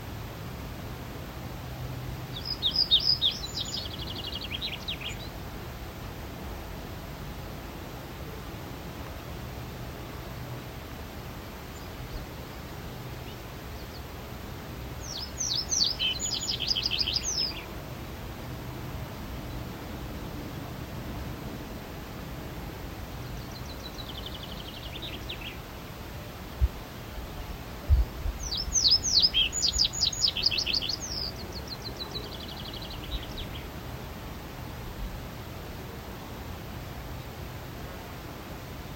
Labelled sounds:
Little Bunting (Emberiza pusilla)
- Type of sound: song
- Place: Sarnen, Obwalden, Obwalden, Switzerland
- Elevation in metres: 1700
- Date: 2022-06-21 14:20